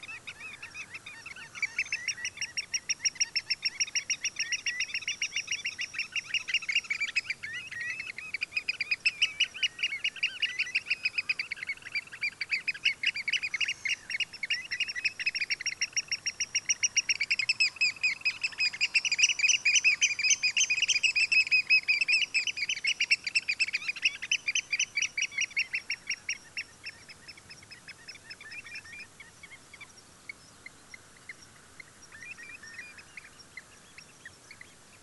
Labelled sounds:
Eurasian Oystercatcher (Haematopus ostralegus)
- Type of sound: flight call